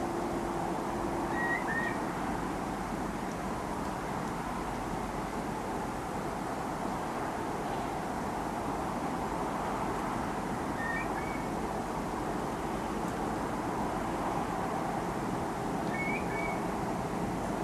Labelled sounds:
Eurasian Curlew (Numenius arquata)
- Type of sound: flight call, nocturnal flight call
- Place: Saint-Rambert-d'Albon, Drôme, Auvergne-Rhône-Alpes, France
- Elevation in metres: 160
- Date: 2022-08-21 03:40